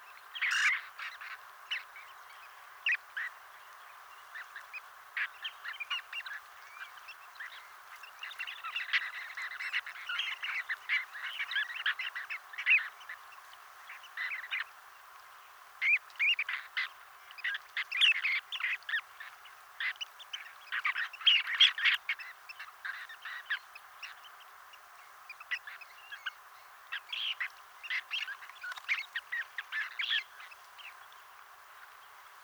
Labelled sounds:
Dunlin (Calidris alpina)
- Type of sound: call